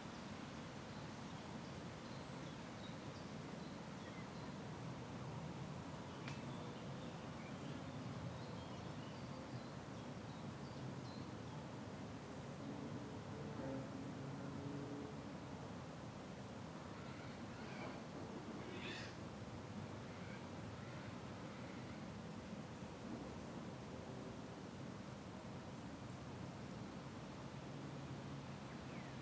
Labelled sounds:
Eurasian Golden Oriole (Oriolus oriolus)
- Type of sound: call